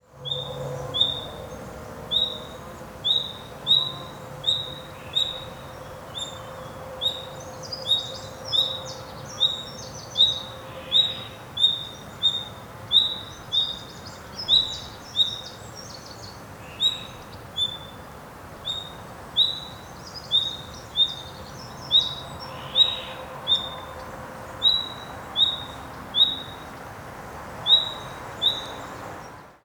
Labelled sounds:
Common Chaffinch (Fringilla coelebs)
- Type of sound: call
- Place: Ribeira da Assêca - Ponte São Domingos, Tavira, Faro, Portugal
- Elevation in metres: 10
- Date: 2020-07-31 08:20